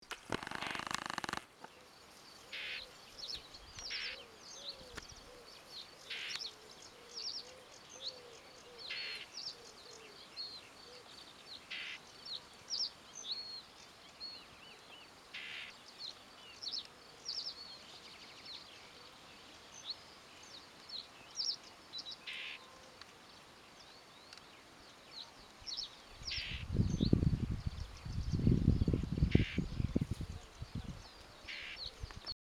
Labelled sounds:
Sedge Warbler (Acrocephalus schoenobaenus)
- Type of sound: call
- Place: Toky, Pidvolochys'kyi district, Ternopil's'ka oblast, Ukraine
- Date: 2016-06-19 20:18